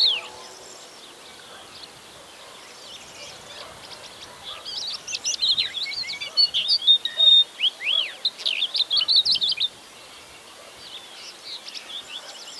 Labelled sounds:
Thekla's Lark (Galerida theklae)
- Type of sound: song